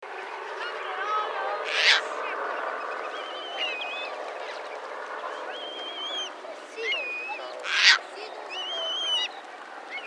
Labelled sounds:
Caspian Tern (Hydroprogne caspia)
- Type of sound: call
- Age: adult
- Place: North Shore Park, St. Petersburg, Pinellas County, Florida, United States
- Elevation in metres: 0
- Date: 2019-01-15 17:02